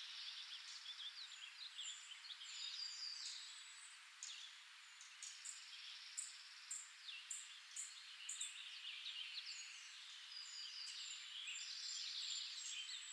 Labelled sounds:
Hammond's Flycatcher (Empidonax hammondii)